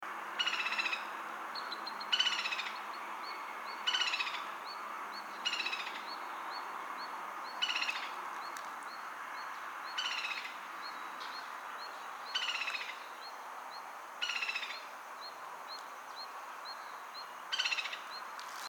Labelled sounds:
White-naped Woodpecker (Chrysocolaptes festivus)
- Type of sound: call
- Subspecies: festivus
- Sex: female
- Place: Melghat Tiger Reserve, Maharashtra, India
- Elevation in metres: 650
- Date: 2016-01-29 14:56
- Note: Sme bird as XC409694